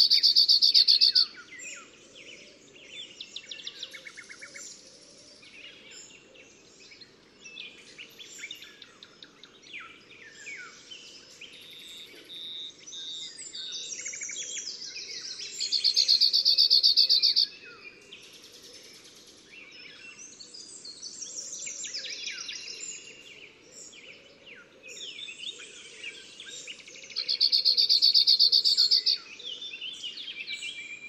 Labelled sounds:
Cirl Bunting (Emberiza cirlus)
- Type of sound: song